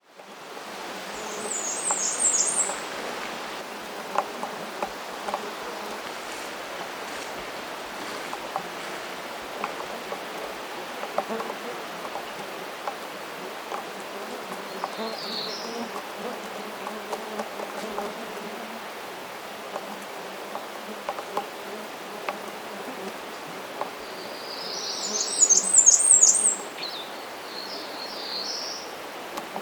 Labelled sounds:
Black-and-white Warbler (Mniotilta varia)
- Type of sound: song
- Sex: male
- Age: adult
- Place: Little Kennebago Lake, Franklin Co., Maine, United States
- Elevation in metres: 550
- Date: 2017-06-09 16:40
- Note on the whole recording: natural vocalization in light rain and bugs